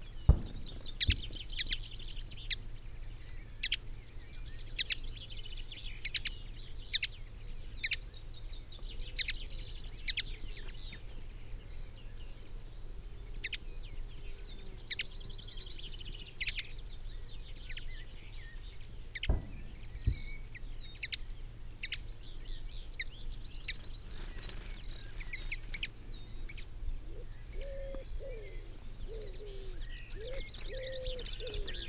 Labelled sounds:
Common Linnet (Linaria cannabina)